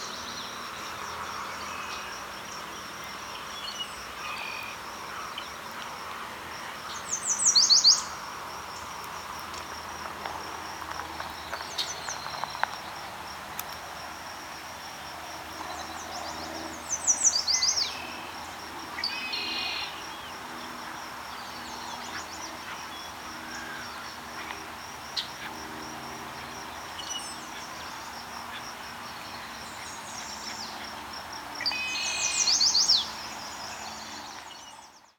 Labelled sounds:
American Yellow Warbler (Setophaga aestiva)